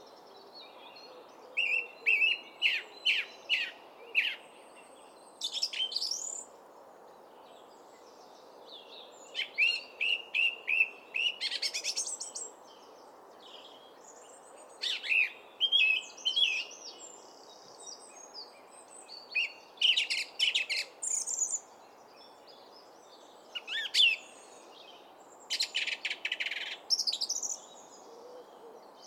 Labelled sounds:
Song Thrush (Turdus philomelos)
- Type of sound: song